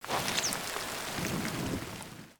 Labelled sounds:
Western Yellow Wagtail (Motacilla flava)
- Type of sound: call
- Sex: female
- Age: adult
- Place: Salekhard, Priuralsky District, Yamalo-Nenetskiy, Russian Federation
- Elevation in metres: 10
- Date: 2018-06-08 06:00